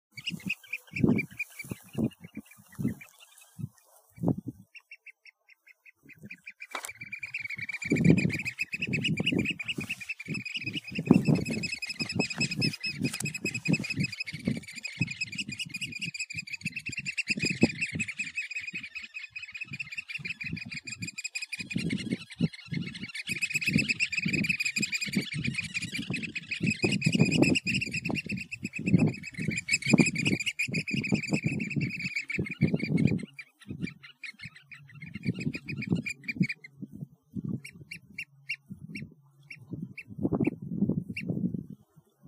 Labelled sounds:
Eurasian Oystercatcher (Haematopus ostralegus)
- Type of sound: call
- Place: Rochford District (near Great Wakering), Essex, England, United Kingdom
- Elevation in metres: 0
- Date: 2016-07-25 15:00